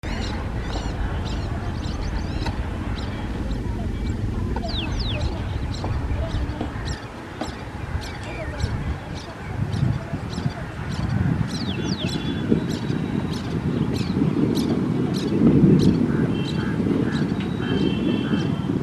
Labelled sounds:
Pied Kingfisher (Ceryle rudis)
- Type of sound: call, flight call
- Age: adult
- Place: Chennai, Kanchipuram, Tamil Nadu, India
- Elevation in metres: 10
- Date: 2020-01-25 17:00